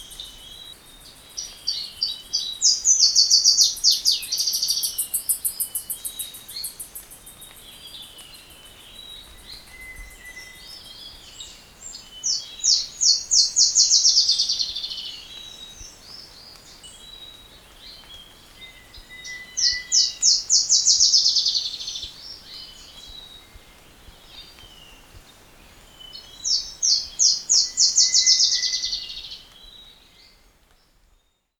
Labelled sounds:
Black-crested Warbler (Myiothlypis nigrocristata)
- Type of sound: song